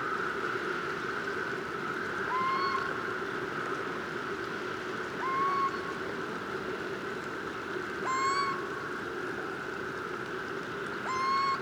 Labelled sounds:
Little Owl (Athene noctua)
- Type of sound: song